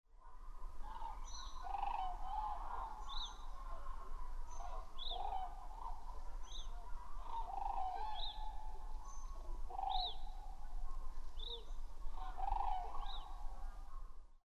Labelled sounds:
Common Crane (Grus grus)
- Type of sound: call
- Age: adult, juvenile
- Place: Akcja Siemianowka Bird Ringing Station (near Siemianowka), Podlaskie Voivodeship, Poland
- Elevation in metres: 150
- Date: 2020-10-15 17:30